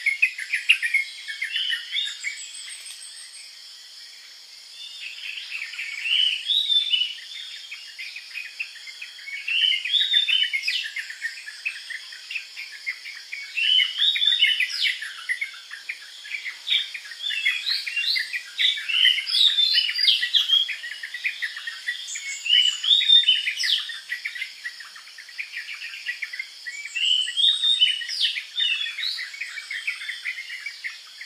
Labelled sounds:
Yellow-vented Bulbul (Pycnonotus goiavier)
- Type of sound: song